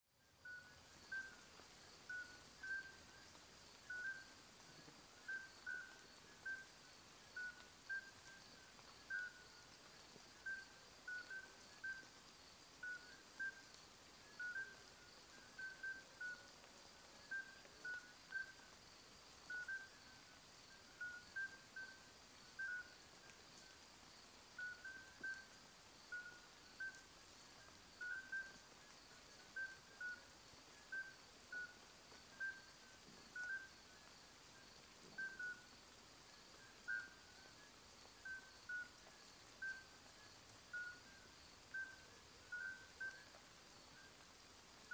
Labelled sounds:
Iberian Midwife Toad (Alytes cisternasii)
- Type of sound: advertisement call
- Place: Valle del Guadiato (near Villaviciosa de Córdoba), Córdoba, Andalucía, Spain
- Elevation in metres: 320
- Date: 2024-03-30